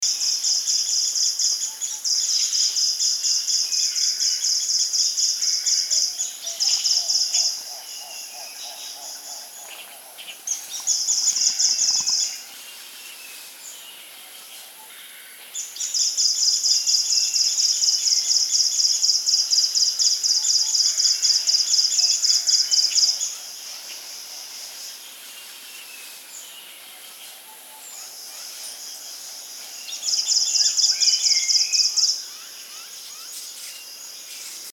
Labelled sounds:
Chapin's Apalis (Apalis chapini)
- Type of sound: song
- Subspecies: chapini
- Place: Ukaguru Mts., Tanzania
- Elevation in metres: 1900
- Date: 2017-10-14 15:38